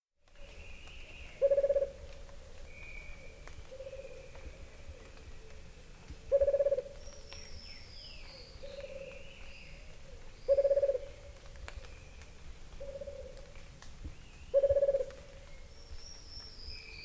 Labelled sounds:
Rufous-capped Motmot (Baryphthengus ruficapillus)
- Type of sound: song
- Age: adult
- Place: Parque Natural Augusto Rushi, São José dos Campos, SP, Brazil
- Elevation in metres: 750
- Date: 2011-07-18 06:30
- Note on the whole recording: Gravado em um fragmento de floresta atlântica com uma área total de 650 hec